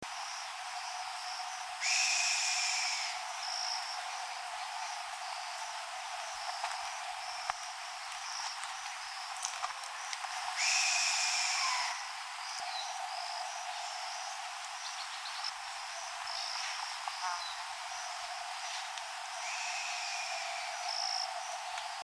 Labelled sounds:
White-throated Woodpecker (Piculus leucolaemus)
- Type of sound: song
- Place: Brazil Parauapebas, Para, Brazil
- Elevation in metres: 440
- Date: 2011-08-27 08:00